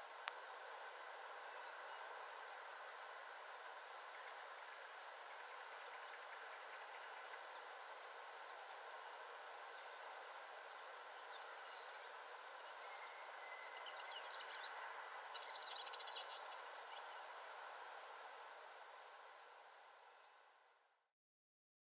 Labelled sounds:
Northern Wheatear (Oenanthe oenanthe)
- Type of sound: song